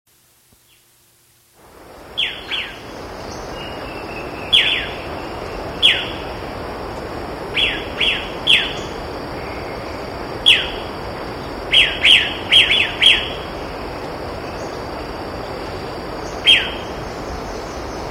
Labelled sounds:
Yungas Manakin (Chiroxiphia boliviana)
- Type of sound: calling at lek
- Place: Cock-of-the-Rock Lodge, San Pedro, Pilcopata Road, Dpto. Cusco, Peru
- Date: 2008-02-15 07:27